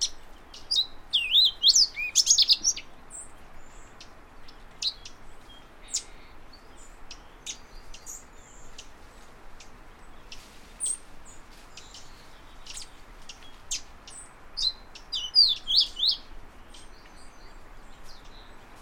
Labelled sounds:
Sooty Fox Sparrow (Passerella unalaschcensis)